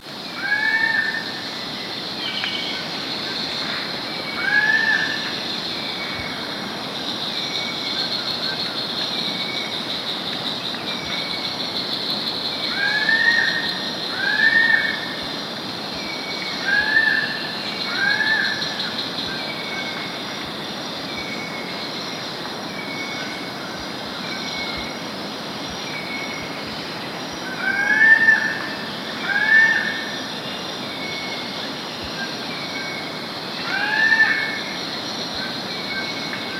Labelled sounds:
Guianan Toucanet (Selenidera piperivora)
- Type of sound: call
- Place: Lower escalera, Bolivar 200 -, Venezuela
- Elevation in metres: 1000
- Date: 2002-08-02 06:30